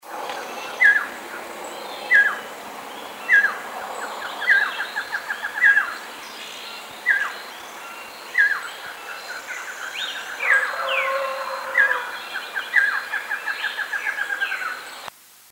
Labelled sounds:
Rosy Thrush-tanager (Rhodinocichla rosea)
- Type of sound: song
- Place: Veredas Cayapal/Buenavista/Anatoli (Puerto Lleras-Cachipay), La Mesa, Cundinamarca, Colombia
- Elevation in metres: 1650
- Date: 2000-05-31